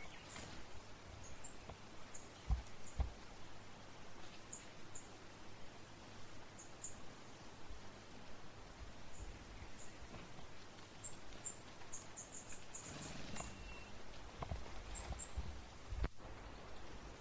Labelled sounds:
Blue-winged Mountain Tanager (Anisognathus somptuosus)
- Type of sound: call